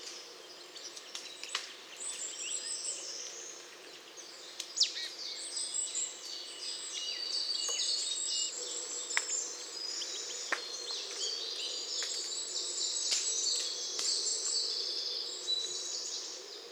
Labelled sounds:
Red Crossbill (Loxia curvirostra)